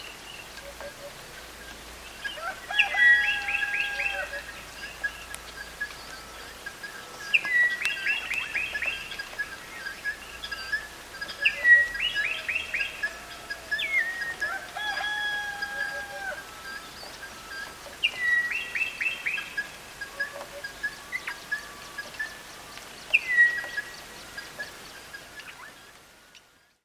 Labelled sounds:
Bokmakierie (Telophorus zeylonus)
- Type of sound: duet, song
- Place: Rietvlei nr 2, Montagu, Western Cape, South Africa
- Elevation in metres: 440
- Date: 2016-07-26 08:44
- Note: chi-per song phrase answered by wheetwheetwheetwheetwheet. The one half of another pair of bokmakieries can be heard in the background (tree-tree)